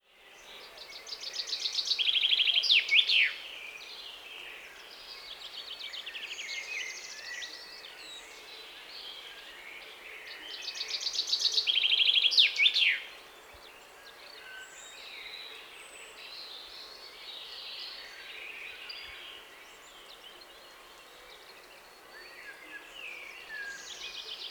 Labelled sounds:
Common Chaffinch (Fringilla coelebs)
- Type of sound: song
- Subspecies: coelebs
- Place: Collandres, Cantal, Auvergne-Rhône-Alpes, France
- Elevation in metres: 1200
- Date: 2017-06-01 21:15
- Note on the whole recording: Same bird as XC396851. High-pass filtered (1000Hz, 6dB)